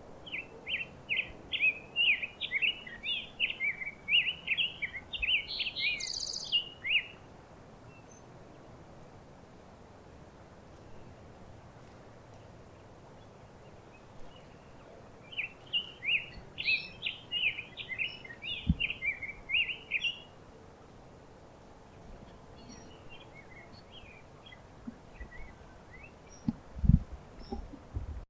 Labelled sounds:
Black-headed Grosbeak (Pheucticus melanocephalus)
- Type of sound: song